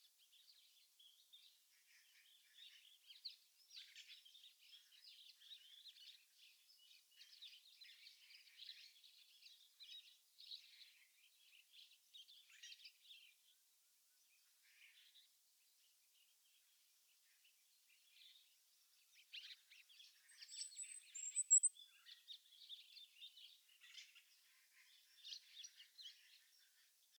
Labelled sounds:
Chestnut-crowned Warbler (Phylloscopus castaniceps)
- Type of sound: song